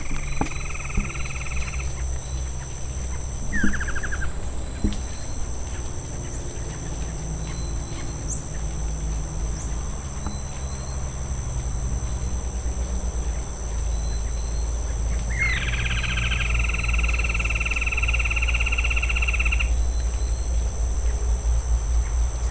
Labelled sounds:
Black-crested Antshrike (Sakesphorus canadensis)
- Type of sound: call
- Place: Santuario de fauna y flora los Colorados, San Juán Nepomuceno, Bolívar, Colombia
- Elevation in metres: 260
- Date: 2017-08-05 15:30
- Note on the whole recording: A breeding pair foraging very active vocally on forest edge . Recording distance was 5 meters